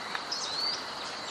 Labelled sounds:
Forest Elaenia (Myiopagis gaimardii)
- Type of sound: call
- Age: adult
- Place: Parque Estadual Altamiro de Moura Pacheco, Goianápolis, Goiás, Brazil
- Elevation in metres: 800
- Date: 2022-07-27 8:59